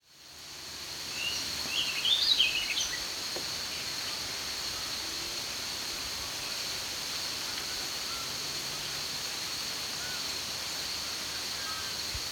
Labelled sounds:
Warbling Vireo (Vireo gilvus)
- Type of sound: subsong
- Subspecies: gilvus
- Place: Quivira NWR - NE 170th St., Stafford Cty, Kansas, United States
- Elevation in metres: 550
- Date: 2020-09-02 8:03
- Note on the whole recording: natural vocalization along road edge